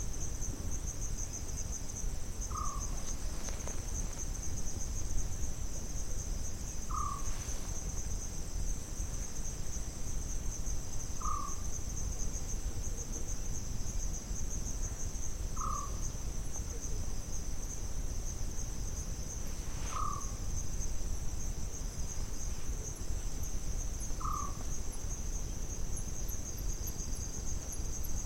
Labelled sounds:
African Scops Owl (Otus senegalensis)
- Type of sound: song
- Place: Mfuwe Area, South Luangwa National Park, Zambia
- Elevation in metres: 550
- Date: 2014-07-27 18:30